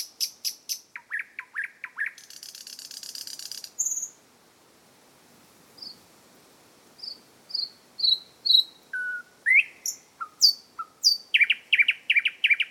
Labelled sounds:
Thrush Nightingale (Luscinia luscinia)
- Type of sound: song